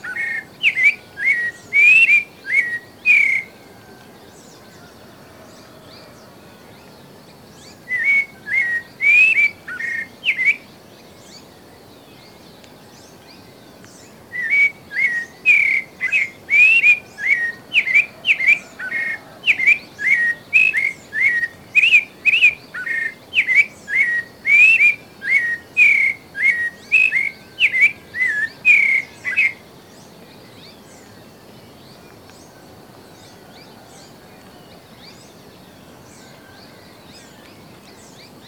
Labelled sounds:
Ecuadorian Thrush (Turdus maculirostris)
- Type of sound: song